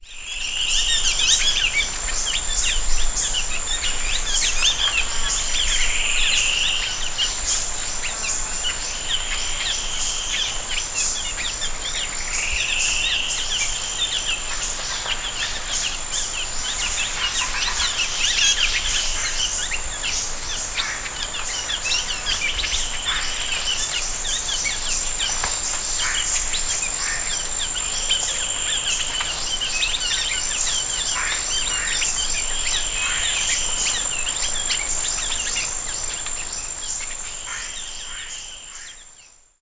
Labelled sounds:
Rusty-crowned Babbler (Sterrhoptilus capitalis)
- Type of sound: call
- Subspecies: euroaustralis
- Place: PICOP, Philippines
- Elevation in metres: 150